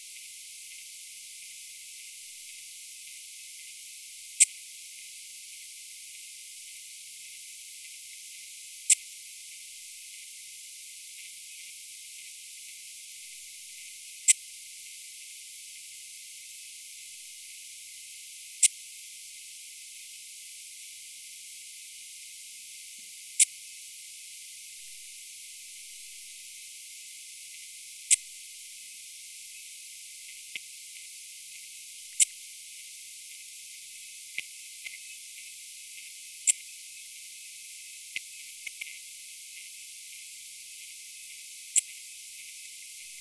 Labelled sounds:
Eupholidoptera krueperi
- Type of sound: calling song